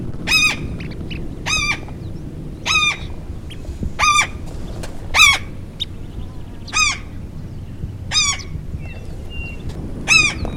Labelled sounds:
Large-billed Tern (Phaetusa simplex)
- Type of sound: flight call
- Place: Manacapuru, Amazonas, Brazil
- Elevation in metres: 10
- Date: 2016-10-22 16:00